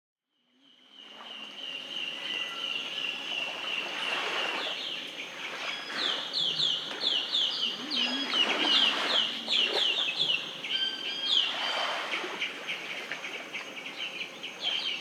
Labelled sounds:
Red-cheeked Parrot (Geoffroyus geoffroyi)
- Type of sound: call
- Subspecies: geoffroyi
- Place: near Marandan Weser, Batanta, Indonesia
- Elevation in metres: 30
- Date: 2019-08-26 08:30